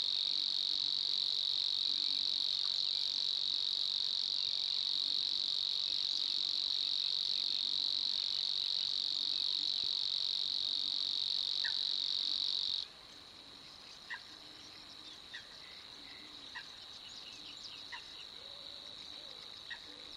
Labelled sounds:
Savi's Warbler (Locustella luscinioides)
- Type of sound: song